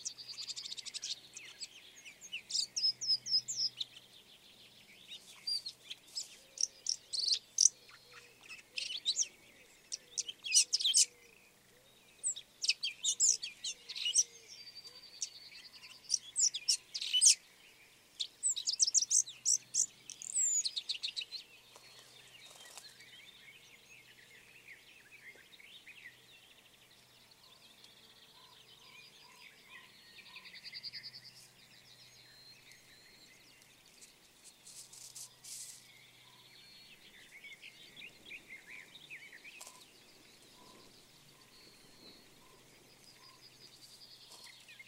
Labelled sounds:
Red-backed Shrike (Lanius collurio)